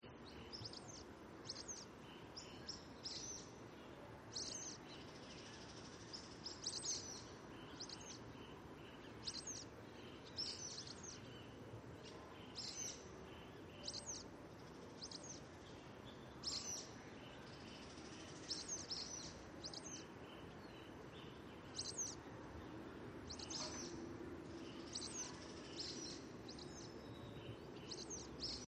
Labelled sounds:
Social Flycatcher (Myiozetetes similis)
- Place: Cuernavaca, Cuernavaca, Morelos, Mexico
- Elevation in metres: 1500
- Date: 2021-08-07 19:30